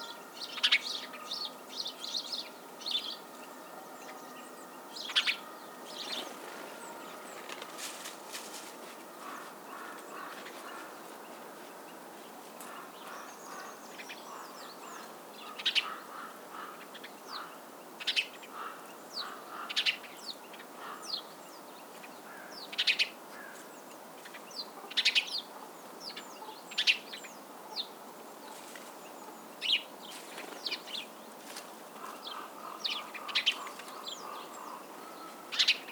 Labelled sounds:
House Sparrow (Passer domesticus)